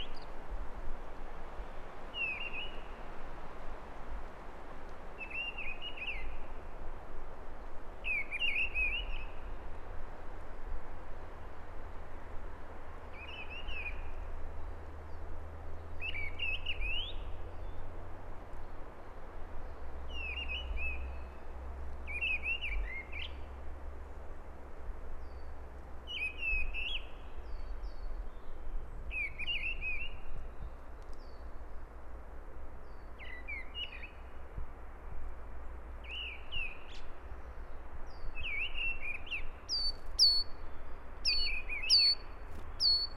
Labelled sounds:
Mistle Thrush (Turdus viscivorus)
- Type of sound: song